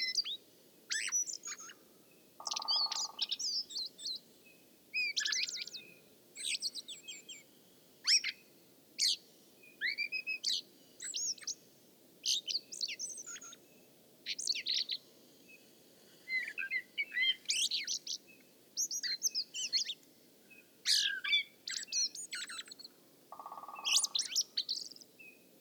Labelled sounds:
Common Blackbird (Turdus merula)
- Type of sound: song